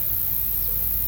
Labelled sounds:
Western Yellow Wagtail (Motacilla flava)
- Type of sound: nocturnal flight call
- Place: Sare, Pyrénées-Atlantiques, Nouvelle-Aquitaine, France
- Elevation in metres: 440
- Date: 2021-08-30 03:45
- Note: Or maybe an OB ?